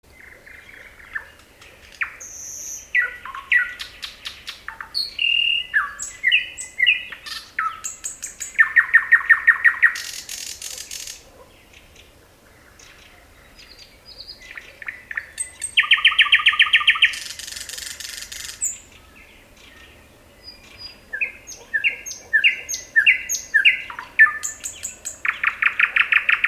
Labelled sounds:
Thrush Nightingale (Luscinia luscinia)
- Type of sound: song, full song
- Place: Viktoriya, gorod Cheboksary, Chuvashia, Russian Federation
- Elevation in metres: 120
- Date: 2018-05-08 19:00